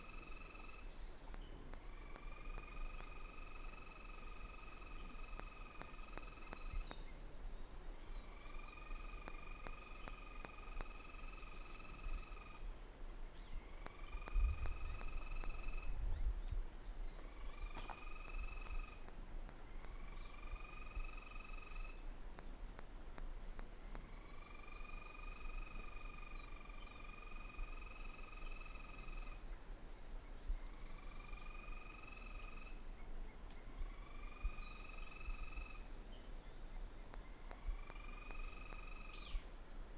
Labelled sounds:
Spillmann's Tapaculo (Scytalopus spillmanni)